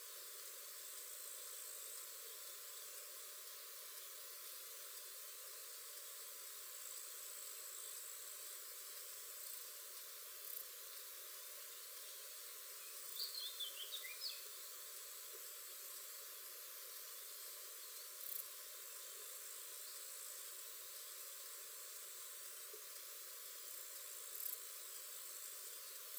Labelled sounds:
Eurasian Blackcap (Sylvia atricapilla)
- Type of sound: song
- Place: Bobingen / Schwettinger -in Bayern, Germany
- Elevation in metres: 516
- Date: 2018-07-19